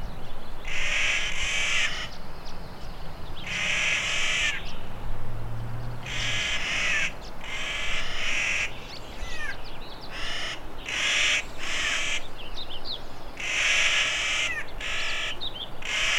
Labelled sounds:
Clark's Nutcracker (Nucifraga columbiana)
- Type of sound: call